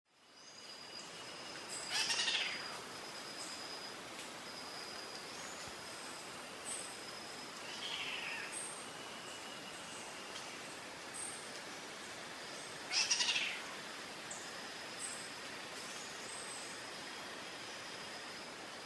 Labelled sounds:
Squirrel Cuckoo (Piaya cayana)
- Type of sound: call
- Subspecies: mesura
- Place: Bosque Protector Colonso, Tena, Napo, Ecuador
- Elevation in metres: 1300
- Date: 2011-12-10 08:00